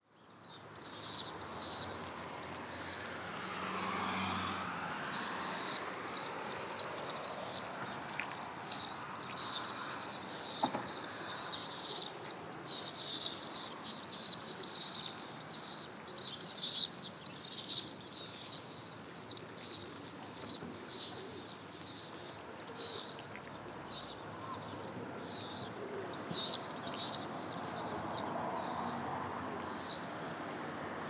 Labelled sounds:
Pallid Swift (Apus pallidus)
- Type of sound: flight call
- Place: Tavira (Porto de Pesca), Tavira, Faro, Portugal
- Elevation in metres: 0
- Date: 2022-06-18 20:50